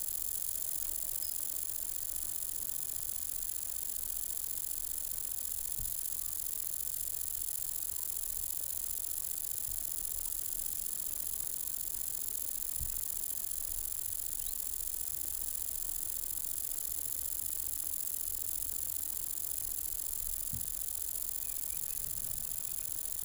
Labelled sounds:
Long-winged Conehead (Conocephalus fuscus)
- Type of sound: calling song